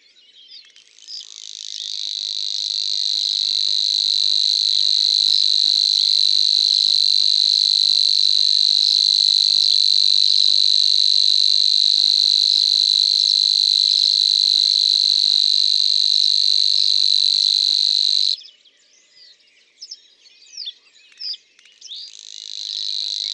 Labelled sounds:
Savi's Warbler (Locustella luscinioides)